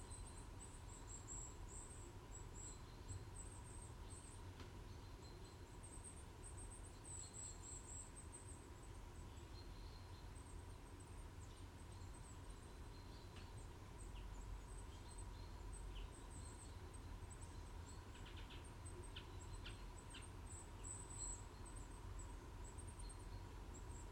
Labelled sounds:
Goldcrest (Regulus regulus)
- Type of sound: call